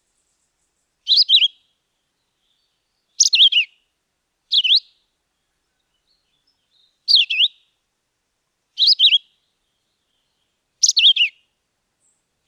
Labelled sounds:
Philadelphia Vireo (Vireo philadelphicus)
- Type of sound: song